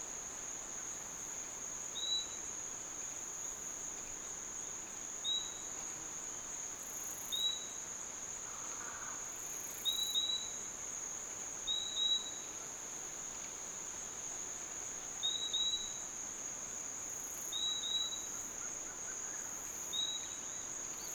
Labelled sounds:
Purple-throated Euphonia (Euphonia chlorotica)